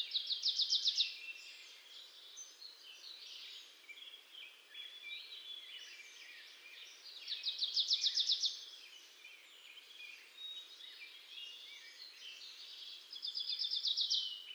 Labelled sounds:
Grace's Warbler (Setophaga graciae)
- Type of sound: song